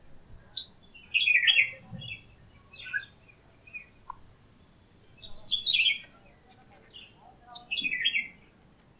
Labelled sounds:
Red-whiskered Bulbul (Pycnonotus jocosus)
- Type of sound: song
- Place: Port Blair, South Andaman County, Andaman and Nicobar Islands, India
- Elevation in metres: 10
- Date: 2019-05-07 08:30